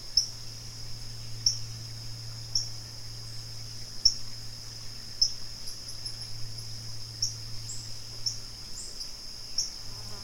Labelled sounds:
Buff-rumped Warbler (Myiothlypis fulvicauda)